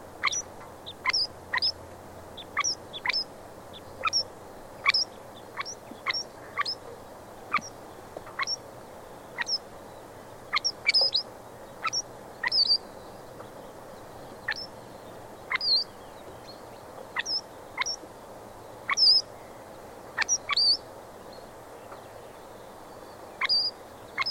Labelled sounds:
Great Grey Shrike (Lanius excubitor)
- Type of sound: song